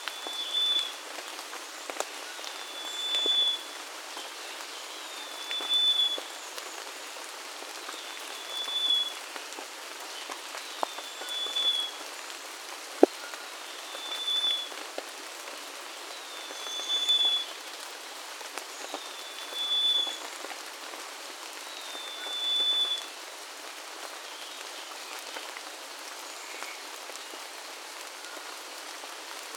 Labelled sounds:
Crossley's Vanga (Mystacornis crossleyi)
- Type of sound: song